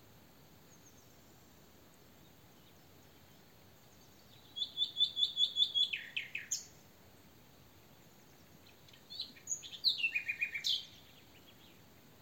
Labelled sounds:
Common Nightingale (Luscinia megarhynchos)
- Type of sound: song